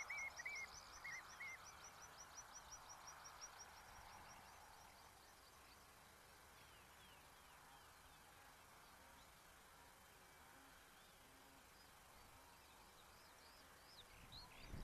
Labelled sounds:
Common Redshank (Tringa totanus)